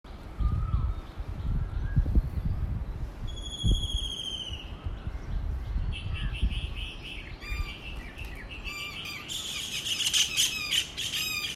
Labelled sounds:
White-throated Kingfisher (Halcyon smyrnensis)
- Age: adult
- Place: Rathmalana (near Dehiwala-Mount Lavinia), Colombo, Western Province, Sri Lanka
- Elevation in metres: 10
- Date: 2021-05-30 08:30